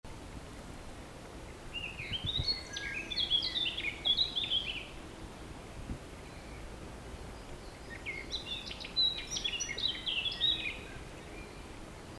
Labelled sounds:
Eurasian Blackcap (Sylvia atricapilla)
- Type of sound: song
- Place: Lörrach (near Fröhnd), Freiburg, Baden-Württemberg, Germany
- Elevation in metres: 750
- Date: 2021-05-14 08:28